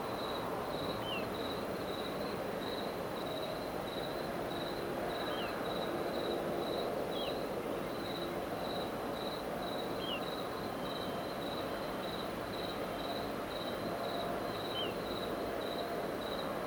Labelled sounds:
Little Ringed Plover (Charadrius dubius)
- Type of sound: flight call, nocturnal flight call
- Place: Saint-Rambert-d'Albon, Drôme, Auvergne-Rhône-Alpes, France
- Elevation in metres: 160
- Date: 2020-04-21 03:00